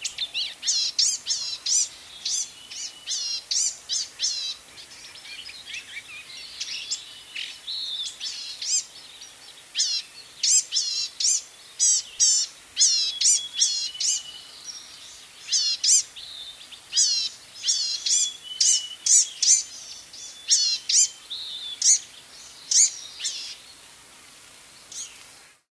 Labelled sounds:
Blue-grey Gnatcatcher (Polioptila caerulea)
- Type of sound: song